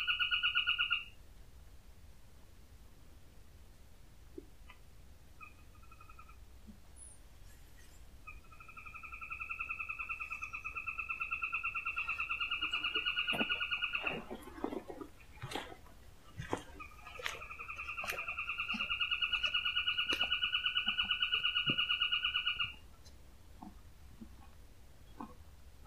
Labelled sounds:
Narino Tapaculo (Scytalopus vicinior)